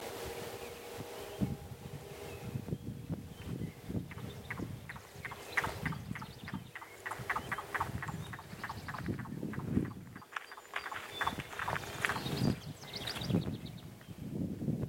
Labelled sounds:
Yellow-billed Cuckoo (Coccyzus americanus)
- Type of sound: call
- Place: Cavan-Monaghan (near Cavan), Peterborough County, Ontario, Canada
- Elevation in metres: 300
- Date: 2016-06-10 07:30
- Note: Rare county breeder. Shrubby overgrown field. One bird responded to playback and another flew in and sat up for good looks. The bird was carrying food so we assume there is a nesting pair